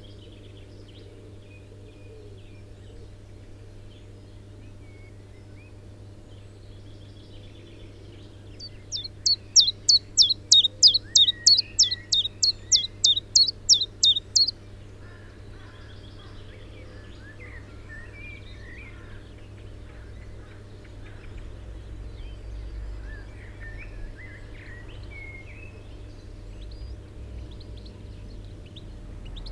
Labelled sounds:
Common Chiffchaff (Phylloscopus collybita)
- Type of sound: song